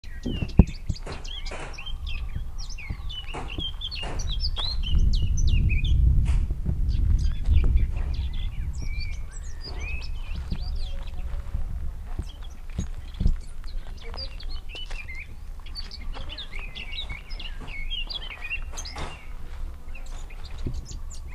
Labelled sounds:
Eurasian Blackcap (Sylvia atricapilla)
- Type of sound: song, subson
- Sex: male
- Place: lora del río, sevilla, andalucía, Spain
- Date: 2014-03-15
- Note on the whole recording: Perched on a olive tre. Mediterranean mixed forest with Pinus Pinea, Olea Europaea and Quercus Spp, with much bush of Mirtus Comunis, Cistus Spp and another species. Posado en un olivo. Bosque mediterráneo de pinos, olivos y encinas con abundante matorral de mirto, jara y otras especies